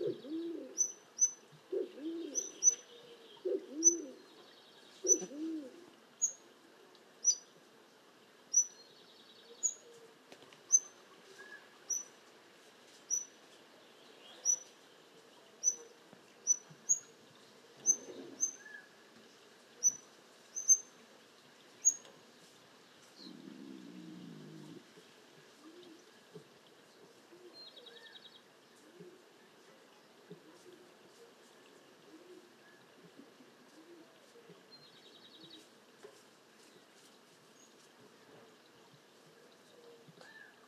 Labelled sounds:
Band-tailed Pigeon (Patagioenas fasciata)